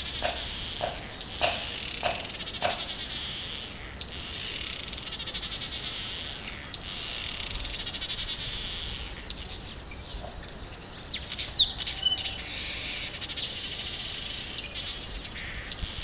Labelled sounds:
Vitelline Masked Weaver (Ploceus vitellinus)
- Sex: male
- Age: adult
- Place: University Campus, Maiduguri, Borno, Nigeria
- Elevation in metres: 340
- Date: 2020-08-06 17:30
- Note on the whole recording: Residential. Not a nesting site. Several individuals